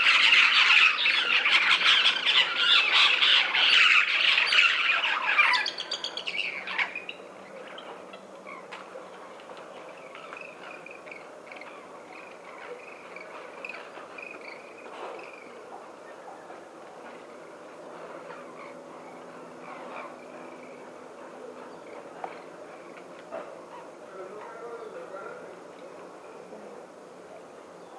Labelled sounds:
White-fronted Amazon (Amazona albifrons)